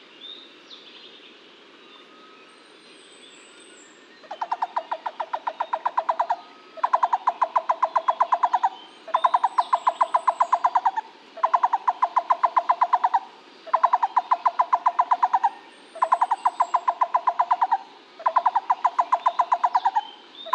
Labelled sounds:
Chinese Barbet (Psilopogon faber)
- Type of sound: song